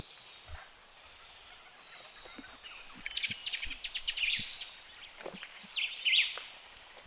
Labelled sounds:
Black-crowned Tanager (Phaenicophilus palmarum)
- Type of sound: Calls, song?
- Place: La Placa, Independencia, Dominican Republic
- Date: 2012-03-18
- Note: Calls from two birds flying overhead, cascading as they landed